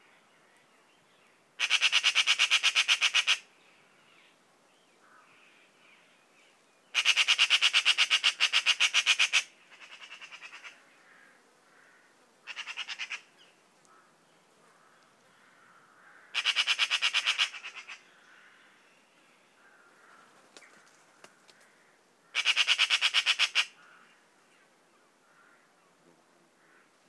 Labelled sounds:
Eurasian Magpie (Pica pica)
- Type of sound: call
- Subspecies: bactriana
- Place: Lake Sorbulak (south), Kazakhstan
- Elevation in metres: 630
- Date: 2022-06-13 14:46